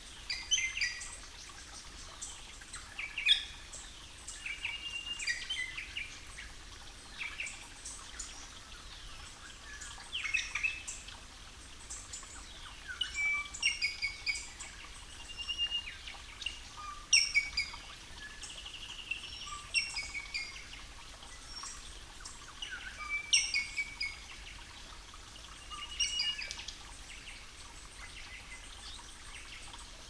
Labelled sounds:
Crimson Rosella (Platycercus elegans)
- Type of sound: call
- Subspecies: fleurieuensis
- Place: Deep Creek, Yankalilla, South Australia, Australia
- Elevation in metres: 190
- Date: 2021-10-31 07:30